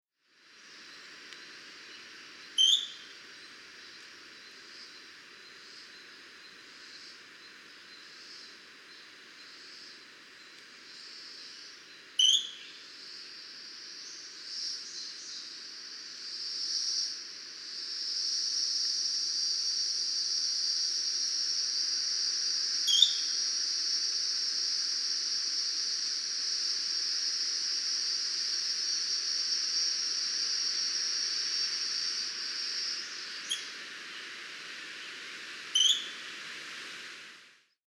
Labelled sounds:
Scale-crested Pygmy Tyrant (Lophotriccus pileatus)
- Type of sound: call
- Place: Las Heliconias Lodge, Alajuela, Costa Rica
- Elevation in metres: 800
- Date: 2010-03-25 12:10